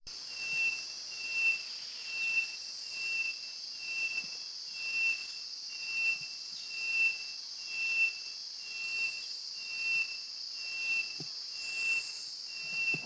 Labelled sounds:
Yellow-breasted Tailorbird (Orthotomus samarensis)
- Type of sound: song
- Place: Lake Danao, Leyte, Eastern Visayas, Philippines
- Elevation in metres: 700
- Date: 2011-09-15 07:00
- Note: Common in the forest around Lake Danao, an easy accessible birding site near Ormoc city. Please note that this was the very first recording from the island of Leyte being uploaded to Xeno-canto